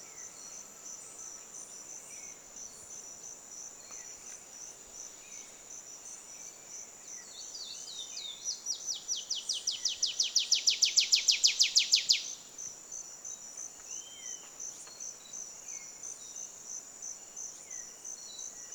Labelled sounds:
Buff-rumped Warbler (Myiothlypis fulvicauda)
- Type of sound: song